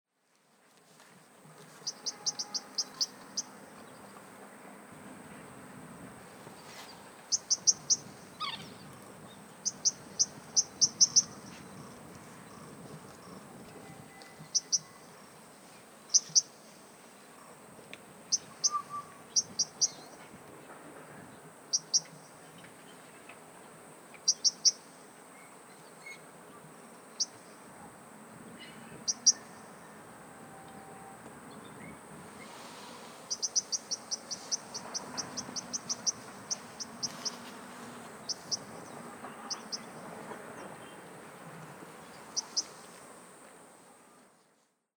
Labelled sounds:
Plain Prinia (Prinia inornata)
- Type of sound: call, flight call
- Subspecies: extensicauda
- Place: Fengxian Wetlands, Shanghai, China
- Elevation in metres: 0
- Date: 2022-09-25 08:47
- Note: Mic: Rode VideoMic NTG Rec: Sony PCM-M10